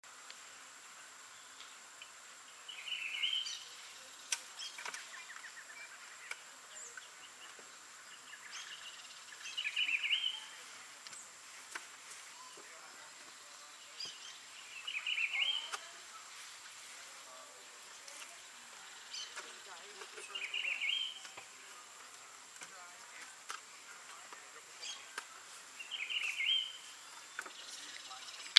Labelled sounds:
Rufous-browed Peppershrike (Cyclarhis gujanensis)
- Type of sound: song
- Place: Rua de Pesces, Coxipo, Mato Grosso, Brazil
- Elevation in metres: 150
- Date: 2017-04-02 12:00